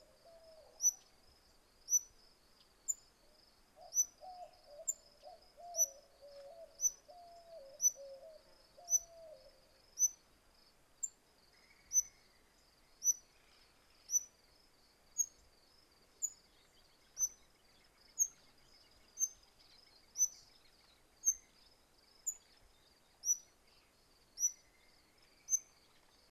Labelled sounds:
Blue-throated Mountaingem (Lampornis clemenciae)
- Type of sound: song